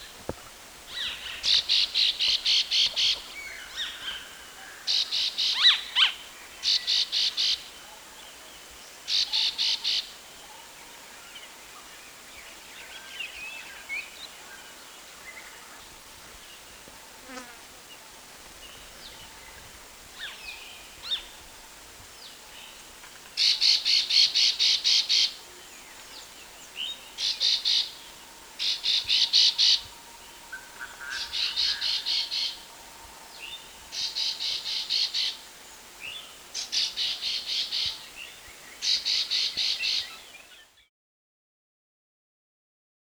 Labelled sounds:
Burmese Nuthatch (Sitta neglecta)
- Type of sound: song